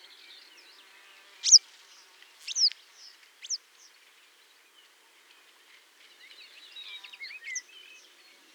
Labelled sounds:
Western Yellow Wagtail (Motacilla flava)
- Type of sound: call, flight call
- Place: Rogliano, Haute-Corse, Corse, France
- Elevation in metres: 0
- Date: 2019-04-13 07:00